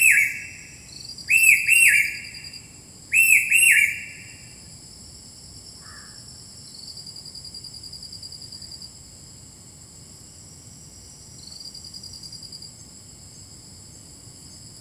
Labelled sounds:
Common Hawk-Cuckoo (Hierococcyx varius)
- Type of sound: call